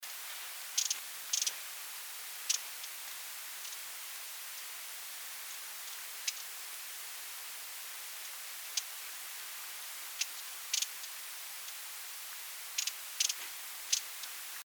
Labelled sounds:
Broad-billed Hummingbird (Cynanthus latirostris)
- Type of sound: call
- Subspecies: magicus
- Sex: male
- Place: Lower Florida Canyon, Pima County, Arizona, United States
- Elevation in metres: 1400
- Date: 2018-04-05 19:35